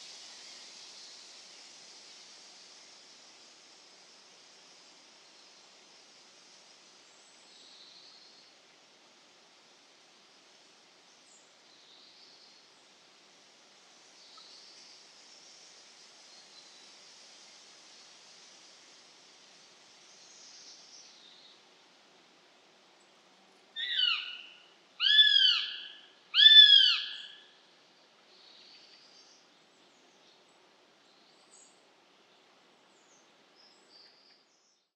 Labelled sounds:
Northern Goshawk (Accipiter gentilis)
- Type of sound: begging call